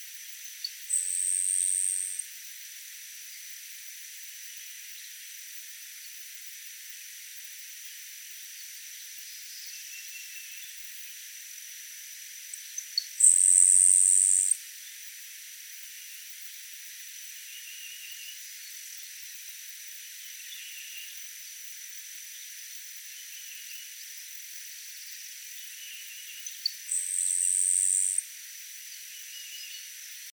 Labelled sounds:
Grasshopper Sparrow (Ammodramus savannarum)
- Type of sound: song